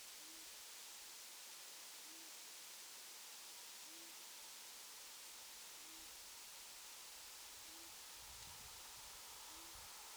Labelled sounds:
Long-eared Owl (Asio otus)
- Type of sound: song